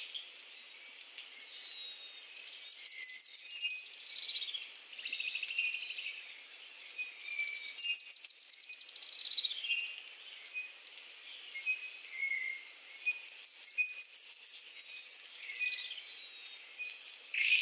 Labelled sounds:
Red-faced Spinetail (Cranioleuca erythrops)
- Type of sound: song